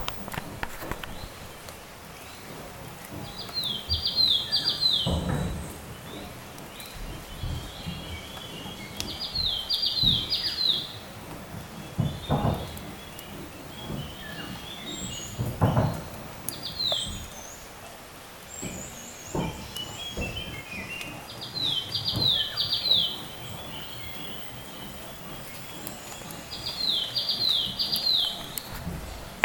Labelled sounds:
Elegant Tit (Pardaliparus elegans)
- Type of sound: song
- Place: Sibaliw Research Station Panay, Philippines
- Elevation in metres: 800
- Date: 2017-03-15 09:00